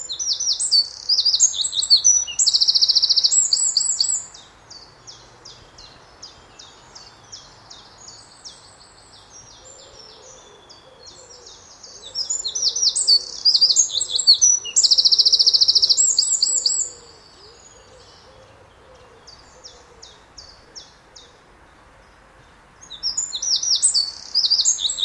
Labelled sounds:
Eurasian Wren (Troglodytes troglodytes)
- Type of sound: song